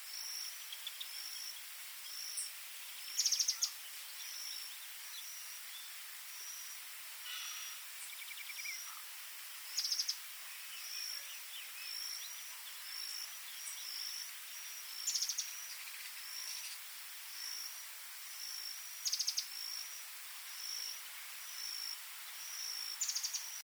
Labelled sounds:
White-crested Tyrannulet (Serpophaga subcristata)
- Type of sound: call